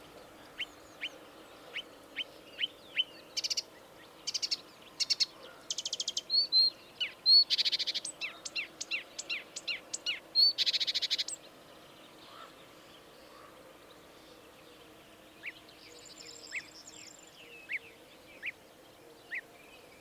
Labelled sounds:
Marsh Warbler (Acrocephalus palustris)
- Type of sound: imitation, song
- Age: adult
- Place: Gmina Bojanowo (near Gościejewice), Rawicz County, Greater Poland Voivodeship, Poland
- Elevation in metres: 100
- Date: 2022-06-05 07:08
- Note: Arable land. Bird singing from a shrub and reeds along a canal. No edit